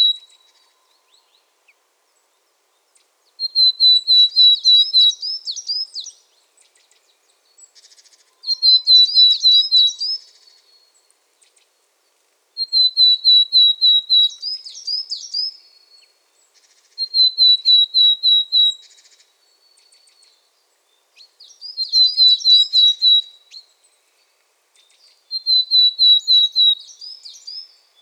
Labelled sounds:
Willow Tit (Poecile montanus)
- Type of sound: song